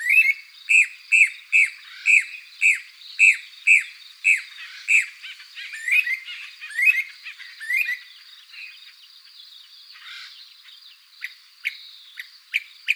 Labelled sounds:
Brown-crested Flycatcher (Myiarchus tyrannulus)